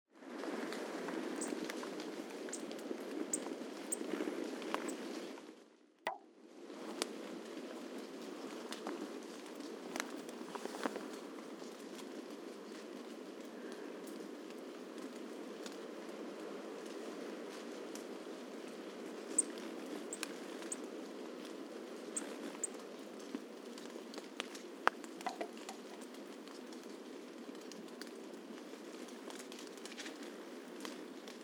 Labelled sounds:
Sword-billed Hummingbird (Ensifera ensifera)
- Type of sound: call
- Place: Bosque Paja Blanca, Chota, Cajamarca, Peru
- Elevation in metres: 2900
- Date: 2008-08-08 10:46